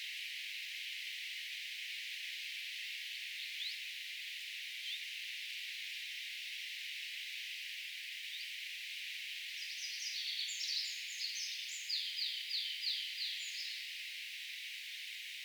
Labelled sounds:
Olive-backed Pipit (Anthus hodgsoni)
- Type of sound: song